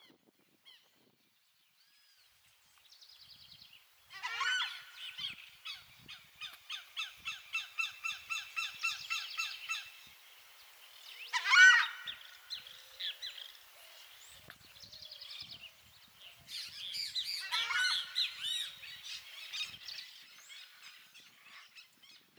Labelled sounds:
Southern Screamer (Chauna torquata)
- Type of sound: call